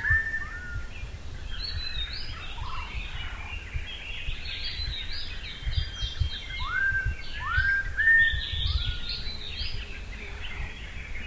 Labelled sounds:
Spotted Laughingthrush (Ianthocincla ocellata)
- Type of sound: call